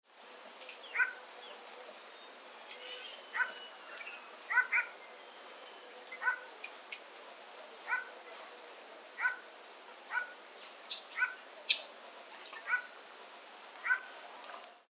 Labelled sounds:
Xavier's Greenbul (Phyllastrephus xavieri)
- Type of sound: call
- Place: Kirimia, Semuliki National Park, Bundibugyo, Western Region, Uganda
- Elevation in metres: 700
- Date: 2015-03-07 10:48
- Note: One individual from the mixed-species flock featured in XC283423. Habitat: primary evergreen forest